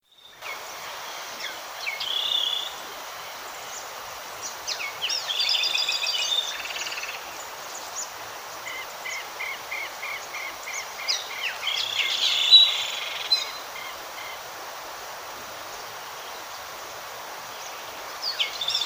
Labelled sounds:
Austral Blackbird (Curaeus curaeus)
- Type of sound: song
- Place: Ñipas, Nuble, Región del Bío Bío, Chile
- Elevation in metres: 25
- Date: 2019-09-29 08:30
- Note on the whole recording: Registro realizado a unos 10 metros del la orilla del Rio Itata . En el pueblo "el centro" de la comunidad de Ñipas en octava regíón de Chile. Los Tordos estaban en una bandada en lo alto de un árbol